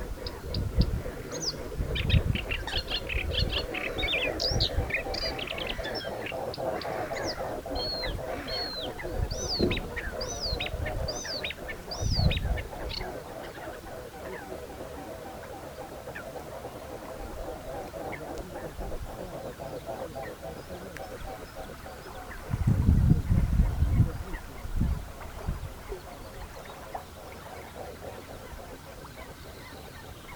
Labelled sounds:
Mute Swan (Cygnus olor)
- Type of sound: noise of wings